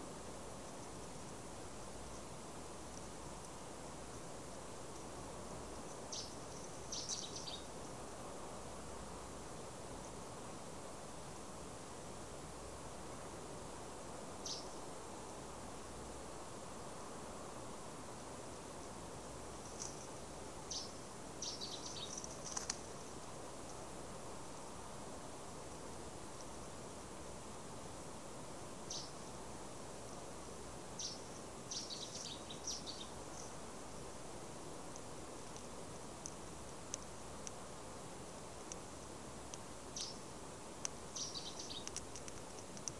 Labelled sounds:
Cetti's Warbler (Cettia cetti)
- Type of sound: song